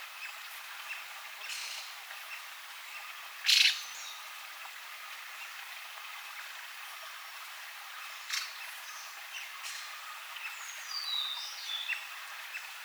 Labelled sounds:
Wayanad Laughingthrush (Pterorhinus delesserti)